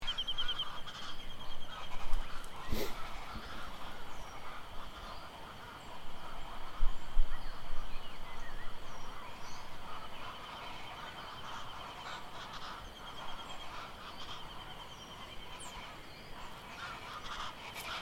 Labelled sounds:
Colombian Chachalaca (Ortalis columbiana)
- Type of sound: song
- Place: Heliconia, Antioquia, Colombia
- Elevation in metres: 1900
- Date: 2017-06-28 07:30
- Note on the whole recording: Probably same group as XC437271, but from 100 meters from that recording. Same habitat conditions